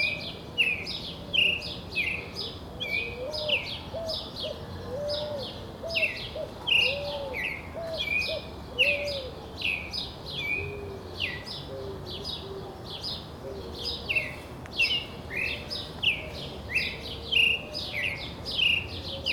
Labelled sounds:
Creamy-bellied Thrush (Turdus amaurochalinus)
- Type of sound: song